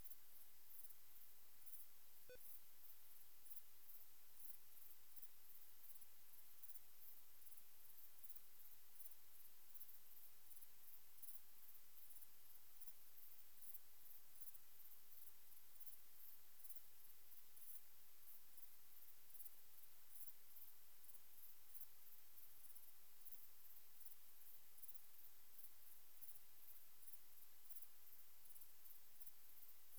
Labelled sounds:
Dark Bush-cricket (Pholidoptera griseoaptera)
- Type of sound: calling song
- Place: Vaals, Vijlen, Groenenweg, Netherlands
- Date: 2015-07-23 23:14